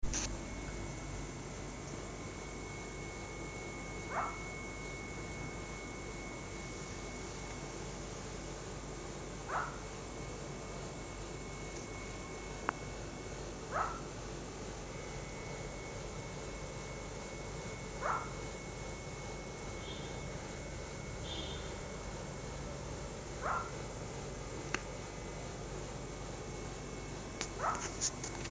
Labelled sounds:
Indian Scops Owl (Otus bakkamoena)
- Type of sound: call
- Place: Porvorim, Bardez (near Penha de França), North Goa, Goa, India
- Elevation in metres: 10
- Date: 2016-02-09 22:30